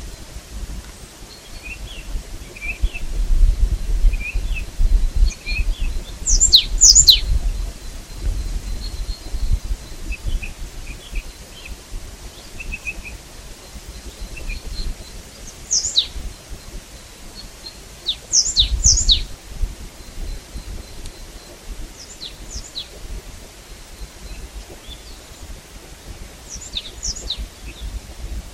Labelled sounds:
Marsh Tit (Poecile palustris)
- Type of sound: call